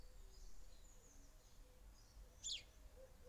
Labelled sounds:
House Sparrow (Passer domesticus)
- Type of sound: call
- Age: adult
- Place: Great Britain (near Fakenham), Norfolk, England, United Kingdom
- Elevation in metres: 50
- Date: 2020-03-02 09:30